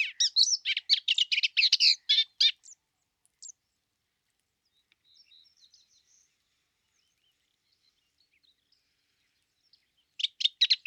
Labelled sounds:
Moustached Warbler (Acrocephalus melanopogon)
- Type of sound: song